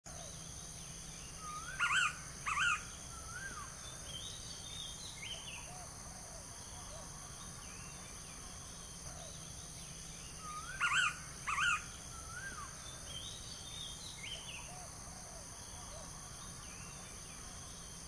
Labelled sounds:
Blue-winged Pitta (Pitta moluccensis)
- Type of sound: call
- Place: Sekinchan, Selangor, Malaysia
- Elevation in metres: 10
- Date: 2021-03-28 08:00